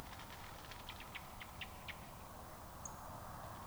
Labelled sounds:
Song Thrush (Turdus philomelos)
- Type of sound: nocturnal flight call
- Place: Arrondissement de la Rochelle (near Saint-Xandre), Charente-Maritime, Nouvelle-Aquitaine, France
- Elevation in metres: 10
- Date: 2023-02-01 00:00